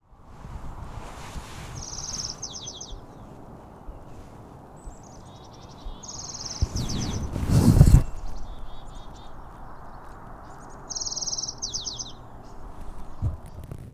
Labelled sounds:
Dark-eyed Junco (Junco hyemalis)
- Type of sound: song
- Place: Anchorage, Anchorage Municipality, Alaska, United States
- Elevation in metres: 20
- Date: 2023-03-07 08:00